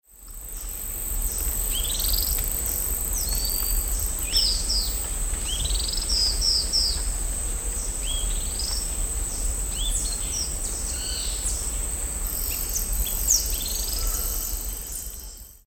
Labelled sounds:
Slate-throated Gnatcatcher (Polioptila schistaceigula)
- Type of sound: call, song
- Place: Esmeraldas: Playa de Oro, village and vicinity, Río Santiago, Ecuador
- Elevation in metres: 60
- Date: 1996-11-15
- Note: Moore et al. 2013: Bird Sounds of Ecuador DVD Several birds. Some intervals shortened